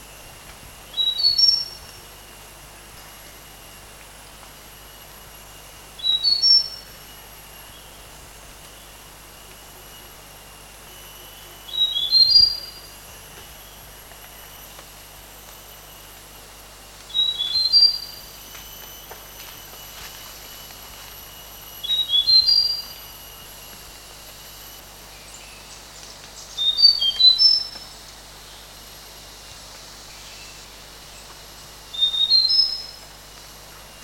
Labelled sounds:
Yellow-bellied Warbler (Abroscopus superciliaris)
- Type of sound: song
- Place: Khao Nor Chu Chi, Krabi, Thailand
- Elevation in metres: 70
- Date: 1988-04-30 07:30
- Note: One in tall bamboo stands in old secondary forest